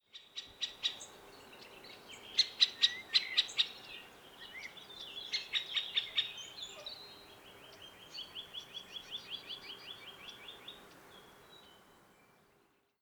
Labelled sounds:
Middle Spotted Woodpecker (Dendrocoptes medius)
- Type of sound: call
- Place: Pont de Thuriès (near Pampelonne), Tarn, Occitanie, France
- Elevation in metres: 260
- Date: 2018-04-01 15:00